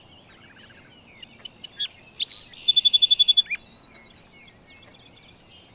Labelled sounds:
Song Sparrow (Melospiza melodia)
- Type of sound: song
- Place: Burrage Pond Wildlife Management Area, Hanson, Plymouth County, Massachusetts, United States
- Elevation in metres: 50
- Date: 2010-05-23